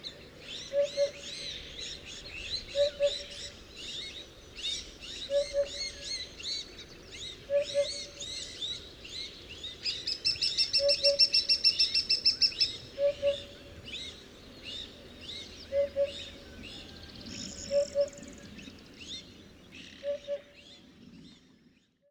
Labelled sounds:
Eurasian Hoopoe (Upupa epops)
- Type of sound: song